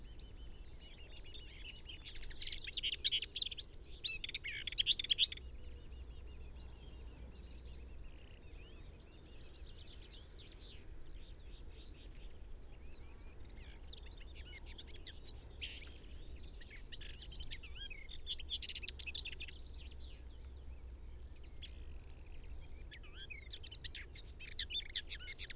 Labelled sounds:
Lesser Whitethroat (Curruca curruca)
- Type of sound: song
- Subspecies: curruca
- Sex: male
- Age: adult
- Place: Ryedale District (near West Lutton), North Yorkshire, England, United Kingdom
- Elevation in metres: 100
- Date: 2022-05-06 07:56